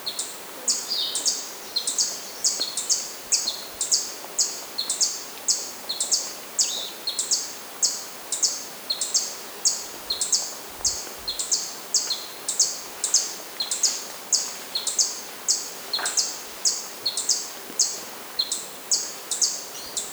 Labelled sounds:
Mexican Violetear (Colibri thalassinus)
- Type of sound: song